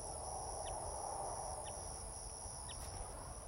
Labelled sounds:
Scissor-tailed Flycatcher (Tyrannus forficatus)
- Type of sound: call
- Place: Lake Findley, United States
- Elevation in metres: 60
- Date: 2019-07-24 10:49